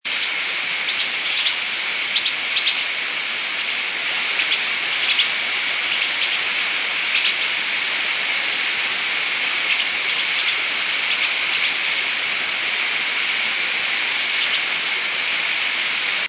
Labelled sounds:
Forbes's Blackbird (Anumara forbesi)
- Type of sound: call, song, calls, song
- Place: Sítio Palmeiras, Gravatá, Pernambuco, Brazil
- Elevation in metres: 680
- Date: 2004-09-18 10:10